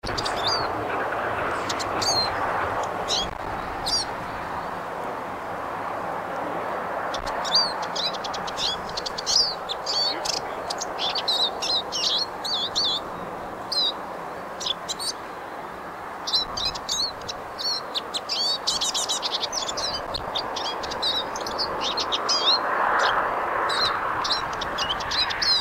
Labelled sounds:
Eurasian Siskin (Spinus spinus)
- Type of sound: song
- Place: Vane Farm RSPB, Perth and Kinross, Scotland, United Kingdom
- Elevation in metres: 130
- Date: 2013-05-10 18:00